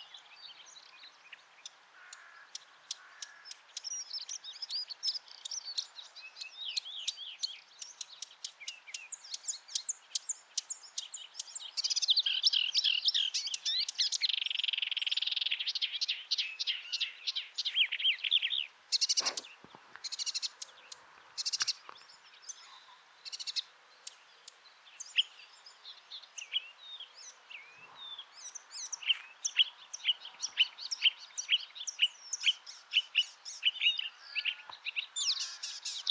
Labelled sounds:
Marsh Warbler (Acrocephalus palustris)
- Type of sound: song